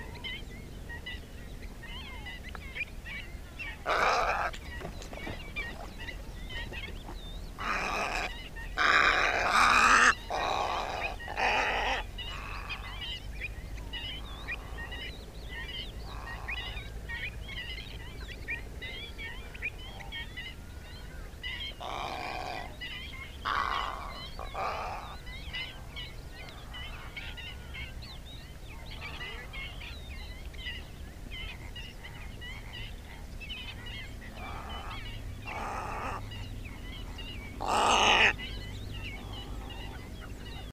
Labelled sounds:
Little Egret (Egretta garzetta)
- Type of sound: call